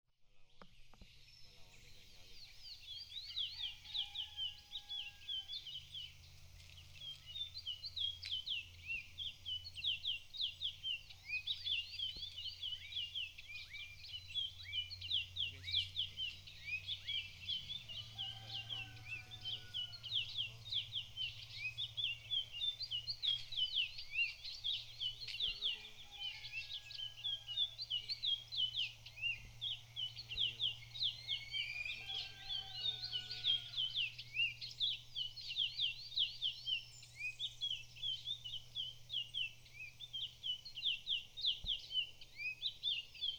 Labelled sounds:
Thick-billed Seed Finch (Sporophila funerea)
- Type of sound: song
- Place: Hopeville, Toledo District, Belize
- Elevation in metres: 10
- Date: 2016-12-06 06:30